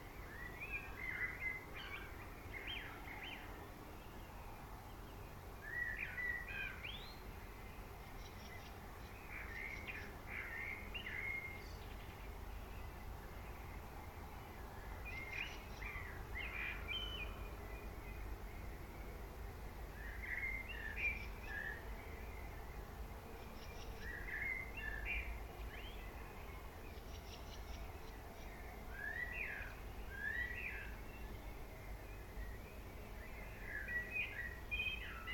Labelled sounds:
Common Blackbird (Turdus merula)
- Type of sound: song